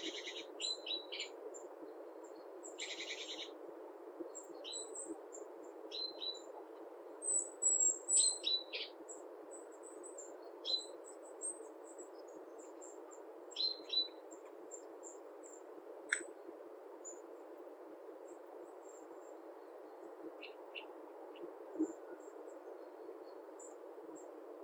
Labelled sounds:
Great Tit (Parus major)